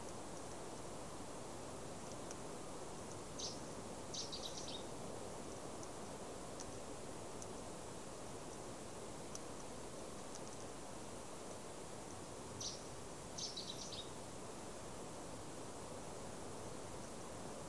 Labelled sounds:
Cetti's Warbler (Cettia cetti)
- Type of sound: song